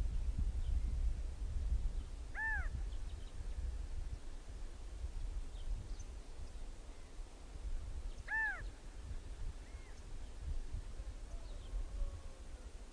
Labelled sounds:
California Quail (Callipepla californica)
- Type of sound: song